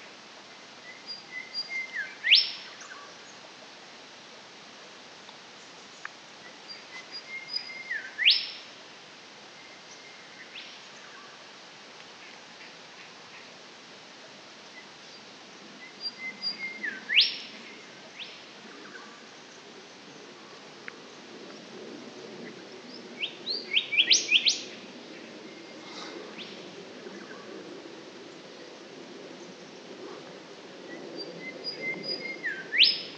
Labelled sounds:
Australian Golden Whistler (Pachycephala pectoralis)
- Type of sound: song